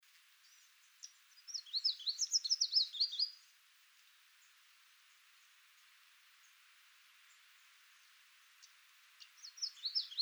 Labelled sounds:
Red-faced Warbler (Cardellina rubrifrons)
- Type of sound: call, song
- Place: Rucker Canyon, Chiricahua Mountains, United States
- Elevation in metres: 1800
- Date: 2016-05-29 11:46